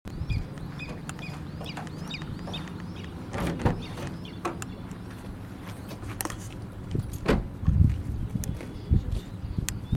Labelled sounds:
Indian Spotted Eagle (Clanga hastata)
- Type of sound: call
- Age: adult
- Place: Baruipur Birding Place (near Jela Sadar), South 24 Parganas, West Bengal, India
- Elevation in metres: 0
- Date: 2021-09-05 10:00
- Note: Habitat: Marshy wetlands with dense reedbeds. Behavior: The individual was hunting Gallinago sp. ( Preferably Common, maybe Pin-Tailed too). It was calling and was making sudden swoops to the ground and ultimately rewarded with prey. The water level was high due to the date just being after the end of the monsoon